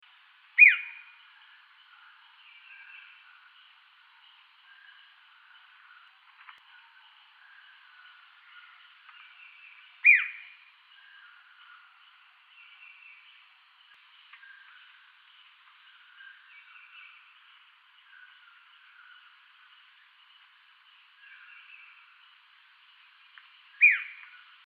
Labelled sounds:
Brownish Twistwing (Cnipodectes subbrunneus)
- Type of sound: call
- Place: Pipeline Road, Colon, Panama
- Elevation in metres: 100
- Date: 2005-06-02